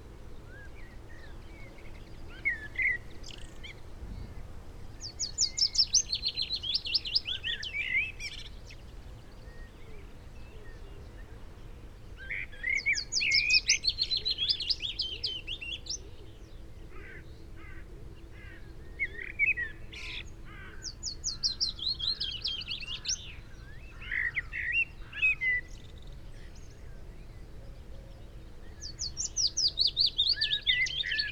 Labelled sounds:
Willow Warbler (Phylloscopus trochilus)
- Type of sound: song